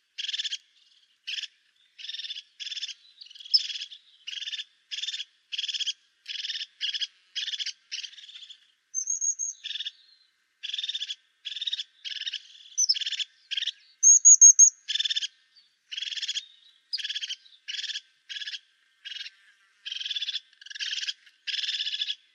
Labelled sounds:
European Crested Tit (Lophophanes cristatus)